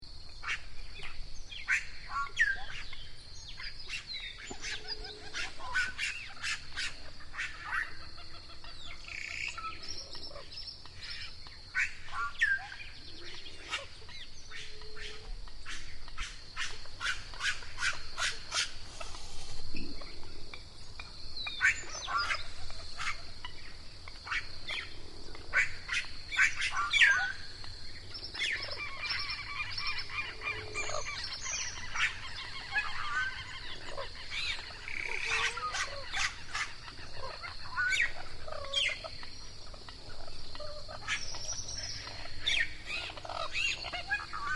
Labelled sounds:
Red-rumped Cacique (Cacicus haemorrhous)
- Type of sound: call, song
- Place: Reserva Ecológica de Guapi Açu (REGUA), RJ, Brazil
- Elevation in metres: 30
- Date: 2011-11-20 07:05
- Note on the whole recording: Assorted vocalizations from a half-dozen birds at a colony nest. Recorded from the footpaths around the large wetlands near the lodge